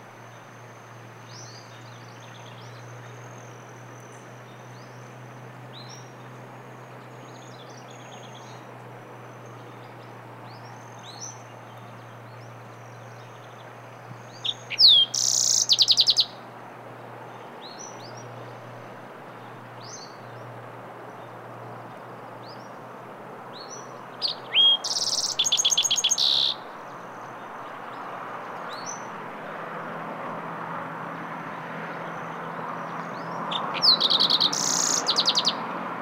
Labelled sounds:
Green-tailed Towhee (Pipilo chlorurus)
- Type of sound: song